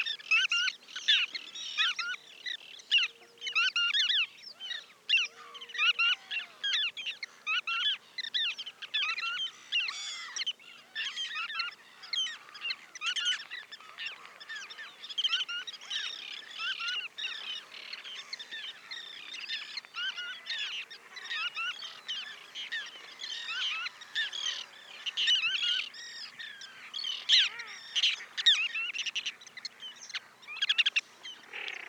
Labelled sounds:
Bar-tailed Godwit (Limosa lapponica)
- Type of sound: call